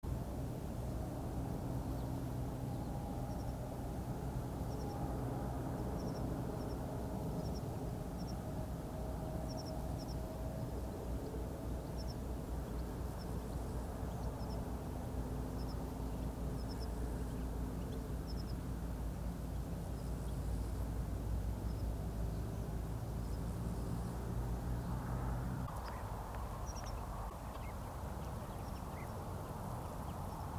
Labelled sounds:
Dunnock (Prunella modularis)
- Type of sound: flight call
- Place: Cheboksarskiy rayon, Chuvashia, Russian Federation
- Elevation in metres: 100
- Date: 2013-09-08 08:30